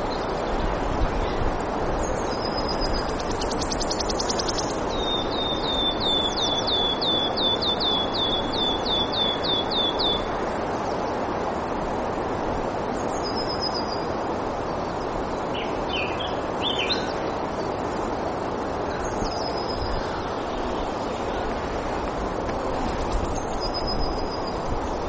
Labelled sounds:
Wood Warbler (Phylloscopus sibilatrix)
- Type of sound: song